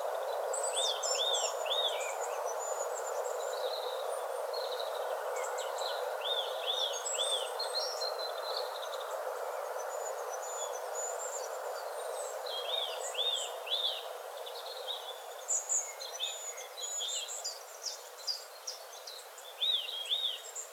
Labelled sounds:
European Robin (Erithacus rubecula)